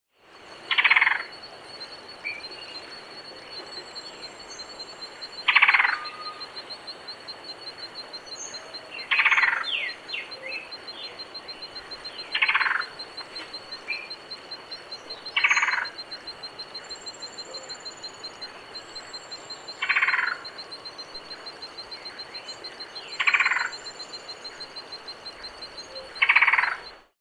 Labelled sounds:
Slaty Spinetail (Synallaxis brachyura)
- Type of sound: song
- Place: Clarita Botero near Ibagué, Tolima, Colombia
- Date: 2011-02-12 07:00